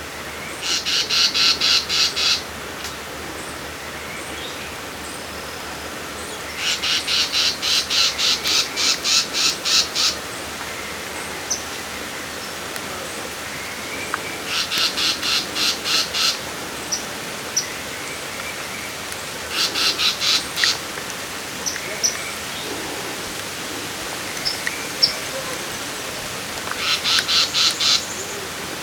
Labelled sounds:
Mascarene Paradise Flycatcher (Terpsiphone bourbonnensis)
- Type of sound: alarm call
- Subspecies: bourbonnensis
- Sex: female
- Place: Roche Ecrite trail, Reunion NP, France
- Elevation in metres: 1400
- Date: 2016-02-28 07:30
- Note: Alarm call given by female in vicinity of her nest